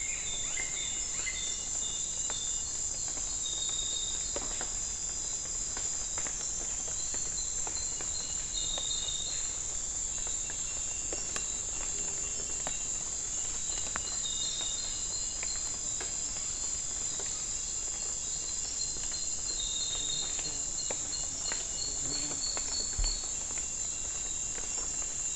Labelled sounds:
Bar-bellied Woodcreeper (Hylexetastes stresemanni)
- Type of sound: song